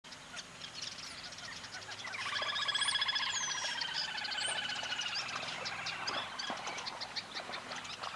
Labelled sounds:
Little Grebe (Tachybaptus ruficollis)
- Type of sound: song
- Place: brazo del este, sevilla, andalucía, Spain
- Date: 2016-07-05